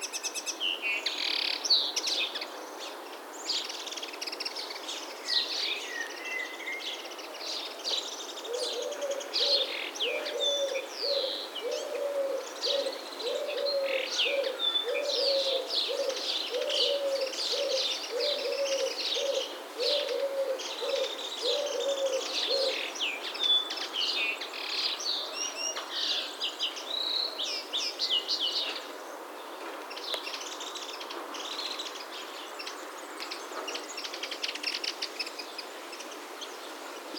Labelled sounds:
Common Linnet (Linaria cannabina)